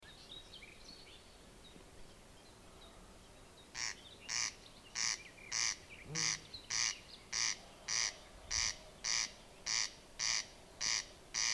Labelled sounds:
Corn Crake (Crex crex)
- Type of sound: song
- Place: Hållen, Ledskärsområdet, Uppland, Sweden
- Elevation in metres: 40
- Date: 2010-07-17 5:00